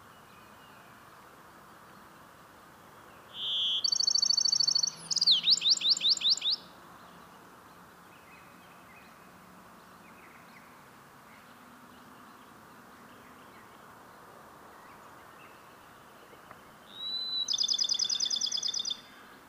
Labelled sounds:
Bachman's Sparrow (Peucaea aestivalis)
- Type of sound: song